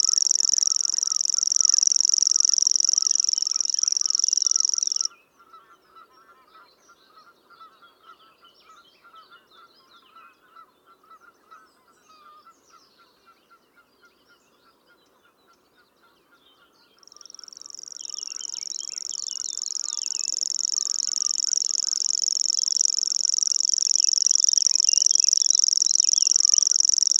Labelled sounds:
Common Grasshopper Warbler (Locustella naevia)
- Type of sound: song